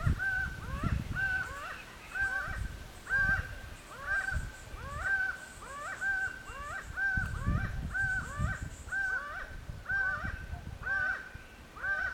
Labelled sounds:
Laughing Falcon (Herpetotheres cachinnans)